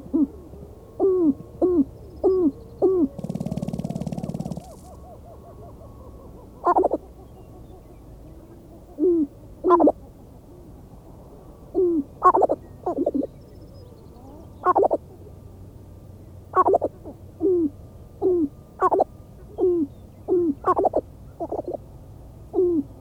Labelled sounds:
Sharp-tailed Grouse (Tympanuchus phasianellus)